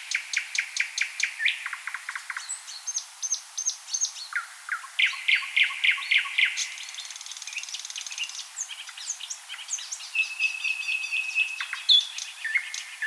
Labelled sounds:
Thrush Nightingale (Luscinia luscinia)
- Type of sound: song